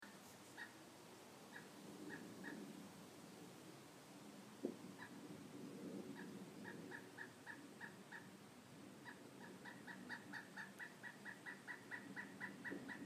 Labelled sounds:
Pileated Woodpecker (Dryocopus pileatus)
- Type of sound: call
- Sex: male
- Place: Tama (near Burlington), Des Moines, Iowa, United States
- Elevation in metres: 220
- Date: 2015-10-10 15:00
- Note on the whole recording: about 35ft up in a walnut tree which was about 60 ft from me while recording